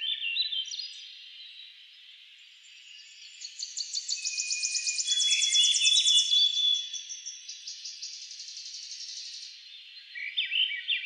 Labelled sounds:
White-throated Sparrow (Zonotrichia albicollis)
- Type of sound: song